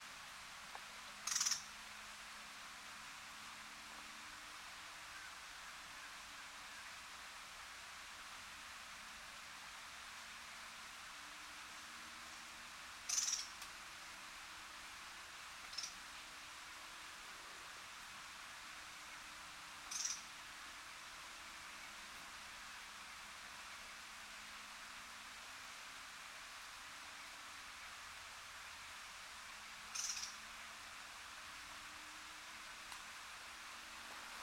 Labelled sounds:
Eye-ringed Tody-Tyrant (Hemitriccus orbitatus)
- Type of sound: song
- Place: Urussanga, Santa Catarina, Brazil
- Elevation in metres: 160
- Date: 2016-05-14 08:30